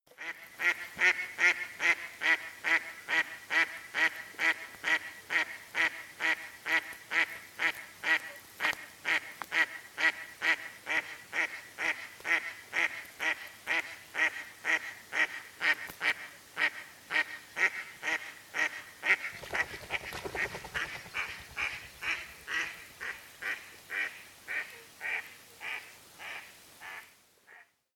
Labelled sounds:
Mallard (Anas platyrhynchos)
- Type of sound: call
- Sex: female
- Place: Palupõhja, Puhja Parish, Tartu maakond, Estonia
- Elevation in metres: 40
- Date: 2015-03-21 05:30